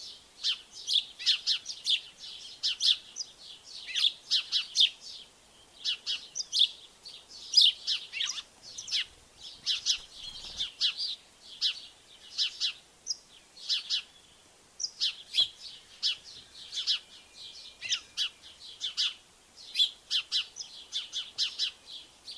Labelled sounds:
House Sparrow (Passer domesticus)